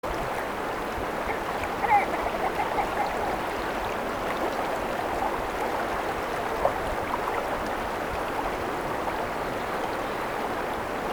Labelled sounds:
Willow Ptarmigan (Lagopus lagopus)
- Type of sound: song
- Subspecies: koreni
- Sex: male
- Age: adult
- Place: Khonuu, Momskiy Natsional'nyy Ulus, Respublika Sakha (Yakutiya), Russian Federation
- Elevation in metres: 200
- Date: 2021-06-06 22:00